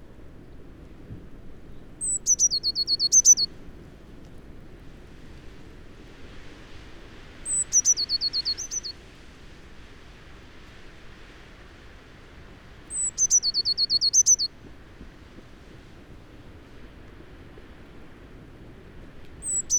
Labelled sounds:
Eurasian Blue Tit (Cyanistes caeruleus)
- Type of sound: call